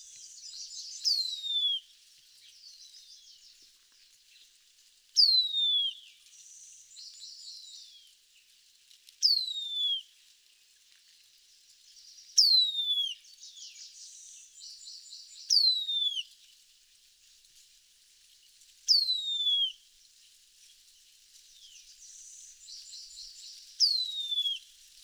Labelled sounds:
Collared Towhee (Pipilo ocai)
- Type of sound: call
- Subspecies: brunnescens
- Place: San Miguel Suchixtepec, San Mateo Río Hondo, Oaxaca, Mexico
- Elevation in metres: 2700
- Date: 2024-03-10 11:22